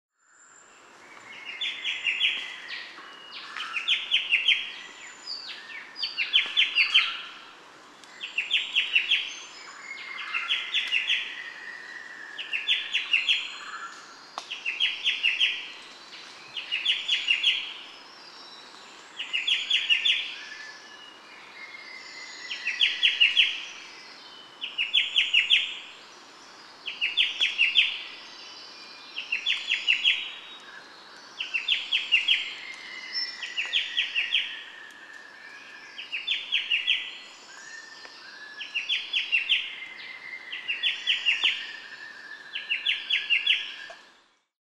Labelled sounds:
Blyth's Shrike-babbler (Pteruthius aeralatus)
- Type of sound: song
- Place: Mount Kinabalu lower slopes, Bukit Ular trail, Sabah, Borneo, Malaysia
- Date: 2017-02-05 08:00